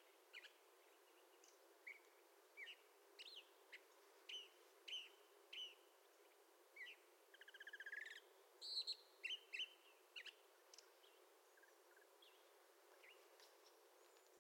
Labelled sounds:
Ocellated Thrasher (Toxostoma ocellatum)
- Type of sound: song